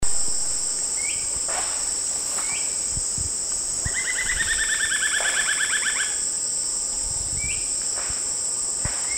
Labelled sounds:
Black-banded Woodcreeper (Dendrocolaptes picumnus)
- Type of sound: song
- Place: San Lorenzo, Loreto, Peru
- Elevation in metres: 160
- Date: 2013-06-11 11:30